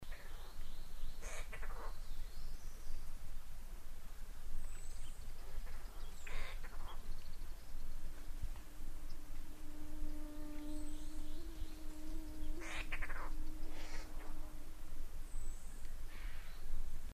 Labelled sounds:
Squirrel Cuckoo (Piaya cayana)
- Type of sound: call
- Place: APA Capivari Monos, São Paulo, SP, Brazil
- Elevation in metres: 760
- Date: 2010-02-01 09:00